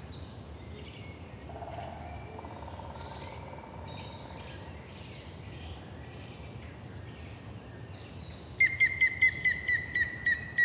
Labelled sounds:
Grey-headed Woodpecker (Picus canus)
- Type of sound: song